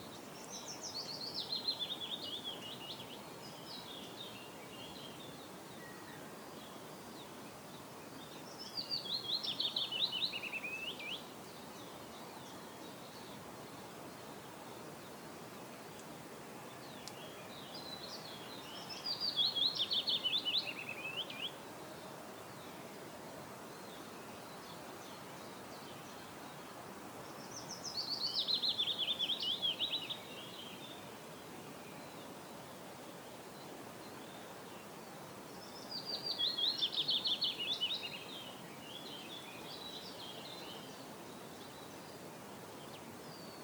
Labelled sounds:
Willow Warbler (Phylloscopus trochilus)
- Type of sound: song